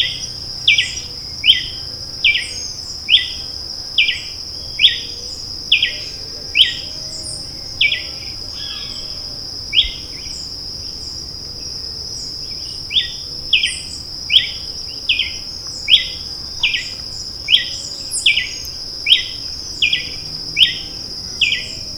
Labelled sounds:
Ruby-crowned Tanager (Tachyphonus coronatus)
- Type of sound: song